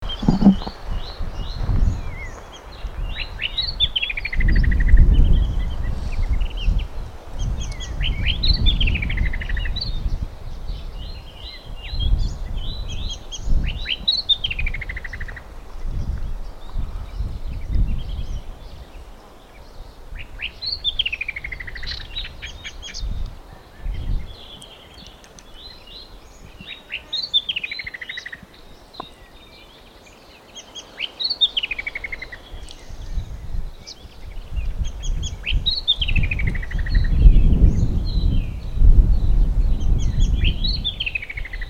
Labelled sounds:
Chestnut-vented Warbler (Curruca subcoerulea)
- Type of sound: alarm call, call
- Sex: male, uncertain
- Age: adult
- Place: Armika along Vetriver, Wesselsbron, Free State, South Africa
- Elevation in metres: 1300
- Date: 2020-10-20 13:30